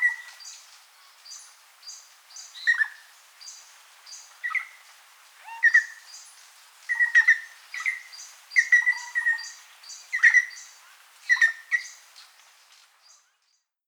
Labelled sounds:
Black-chested Jay (Cyanocorax affinis)
- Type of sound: call
- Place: El Dorado Lodge, Santa Marta, Magdalena, Colombia
- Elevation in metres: 1900
- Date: 2020-01-17 17:00